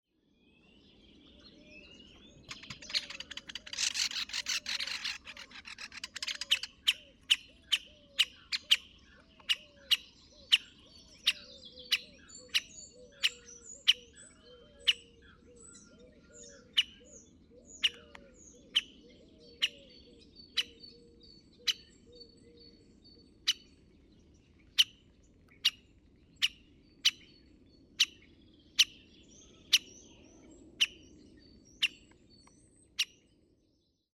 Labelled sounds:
Syrian Woodpecker (Dendrocopos syriacus)
- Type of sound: call
- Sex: female, male
- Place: Illmitz, Neusiedl am See, Burgenland, Austria
- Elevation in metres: 120
- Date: 2019-03-23 07:30